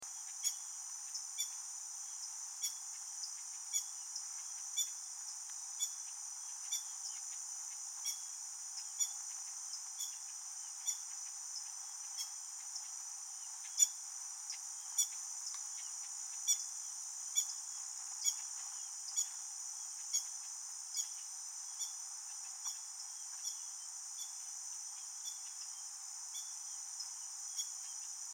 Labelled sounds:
Nava's Wren (Hylorchilus navai)
- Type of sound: call
- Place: La Esmeralda, Santa María Chimalapa, Oaxaca, Mexico
- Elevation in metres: 120
- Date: 2021-12-19 09:00